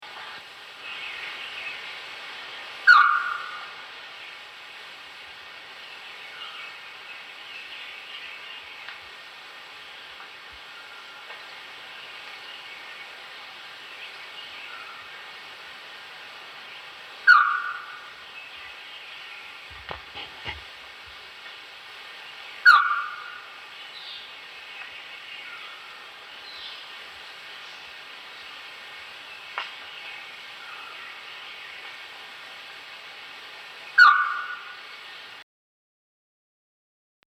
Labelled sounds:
Blue-rumped Pitta (Hydrornis soror)
- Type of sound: song?
- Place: Cuc Phuong, Vietnam